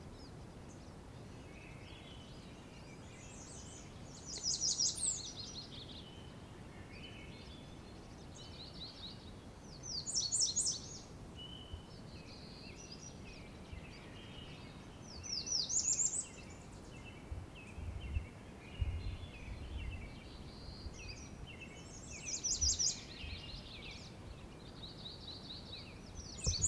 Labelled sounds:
American Redstart (Setophaga ruticilla)
- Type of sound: song